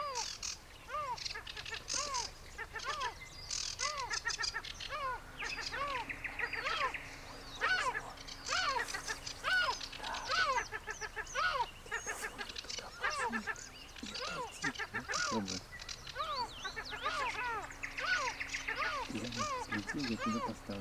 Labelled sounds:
Caspian Gull (Larus cachinnans)